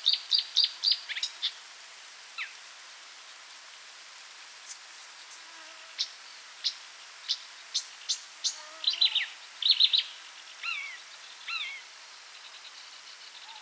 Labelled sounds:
Marsh Warbler (Acrocephalus palustris)
- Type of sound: song